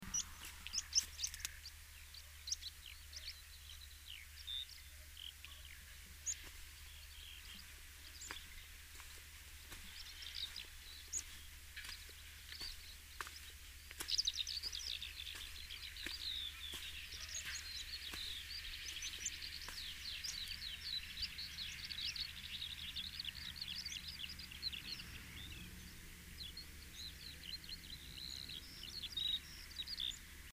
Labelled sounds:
Meadow Pipit (Anthus pratensis)
- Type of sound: call
- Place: Nowe Brachowice, Poland
- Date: 2012-03-17 16:30
- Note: sitting and fling 8 birds